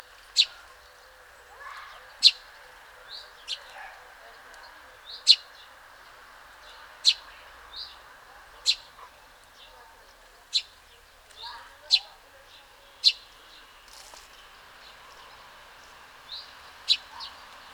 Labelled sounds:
Eurasian Tree Sparrow (Passer montanus)
- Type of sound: call
- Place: Mairie (near Paimbœuf), Loire-Atlantique, Pays de la Loire, France
- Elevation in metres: 0
- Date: 2017-06-04 10:43